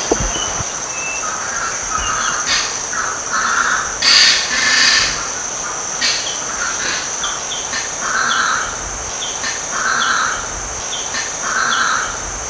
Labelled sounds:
Crested Guineafowl (Guttera pucherani)
- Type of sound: Call
- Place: Nyumbanitu, Udzungwa Mts, Iringa Region, Tanzania
- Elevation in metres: 1410
- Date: 2003-01-06
- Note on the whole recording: For several years we have collected info, material and recordings in order to sort this complex situation out. However, still much more work including collecting of specimens over the entire East Africa region is badly needed. Also here the Xeno-canto recordists can help by adding recordings